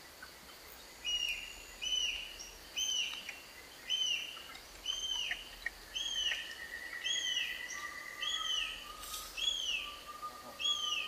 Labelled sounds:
Black-and-white Hawk-Eagle (Spizaetus melanoleucus)
- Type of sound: call
- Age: juvenile
- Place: Figueirópolis, Tocantins, Brazil
- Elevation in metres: 280
- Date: 2017-11-19 17:00